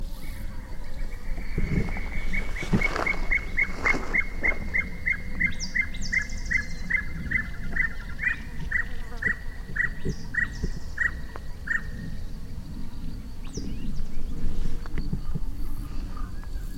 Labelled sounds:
Lesser Ground Cuckoo (Morococcyx erythropygus)
- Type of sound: song
- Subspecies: mexicanus
- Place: Maninalcingo. entre Ahuehuetltlan y Piaxtla, Puebla, Mexico
- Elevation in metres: 1500
- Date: 2016-08-12 10:00